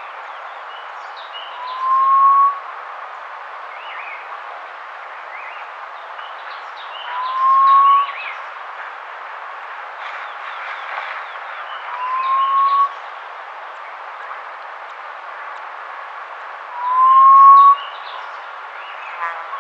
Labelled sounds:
Hill Partridge (Arborophila torqueola)
- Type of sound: song